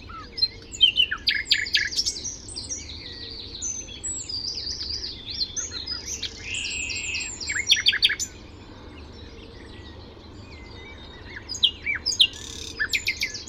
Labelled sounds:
Common Nightingale (Luscinia megarhynchos)
- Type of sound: song